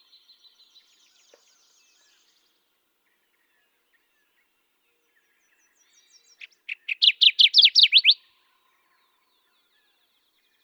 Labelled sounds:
Kirtland's Warbler (Setophaga kirtlandii)
- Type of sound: song